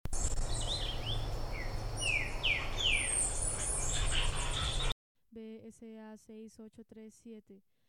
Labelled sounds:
Black-headed Brushfinch (Arremon atricapillus)
- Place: Estación La Pradera (parte alta), Colombia
- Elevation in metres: 1450
- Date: 2001-07-21